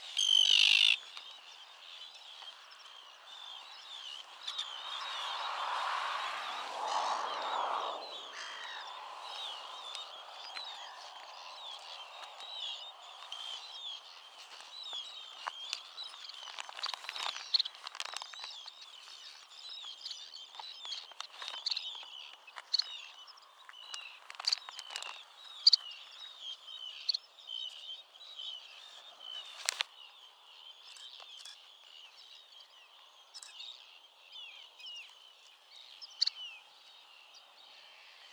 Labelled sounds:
Arctic Tern (Sterna paradisaea)